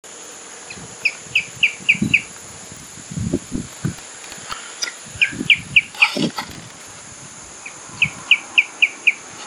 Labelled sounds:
Band-tailed Hornero (Furnarius figulus)
- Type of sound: song
- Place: Araguapaz, Goiás, Alagado na GO 251, próximo ao rio do Peixe, Brazil
- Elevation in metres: 260
- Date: 2018-05-20 14:51